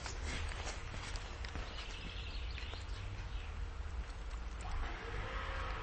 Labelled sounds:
Common Chaffinch (Fringilla coelebs)
- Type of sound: song
- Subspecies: coelebs
- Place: Gmina Kęty (near Kęty), Powiat oświęcimski, Małopolskie, Poland
- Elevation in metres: 280
- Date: 2022-04-01 14:15